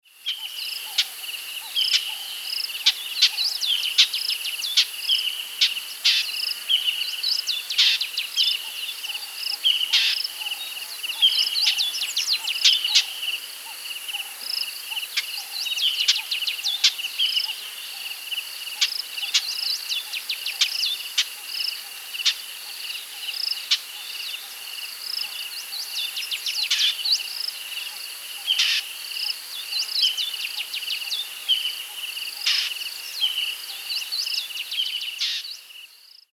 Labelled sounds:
Marsh Warbler (Acrocephalus palustris)
- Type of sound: call
- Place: Bronkhorstspruit, Pretoria, Gauteng, South Africa
- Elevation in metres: 1300
- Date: 2016-12-31 10:00